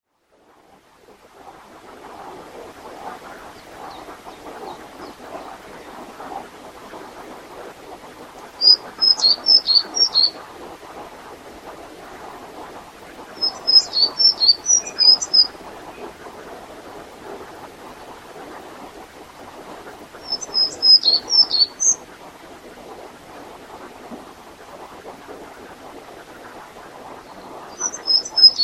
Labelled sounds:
Semicollared Flycatcher (Ficedula semitorquata)
- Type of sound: song
- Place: Tatkovets, Dyulevo, Pazardzhik Province, Bulgaria
- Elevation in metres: 460
- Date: 2017-04-15 18:00